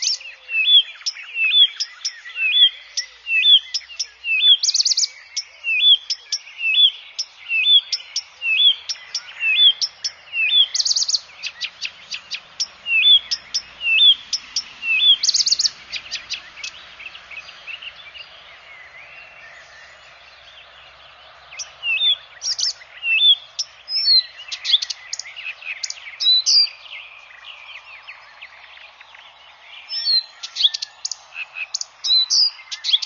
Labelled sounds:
Blyth's Reed Warbler (Acrocephalus dumetorum)